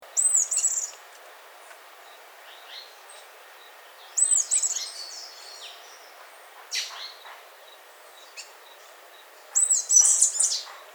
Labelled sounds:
Ashy-headed Tyrannulet (Phyllomyias cinereiceps)
- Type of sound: song
- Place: El 18, Valle del Cauca, Colombia
- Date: 2008-07-17 08:00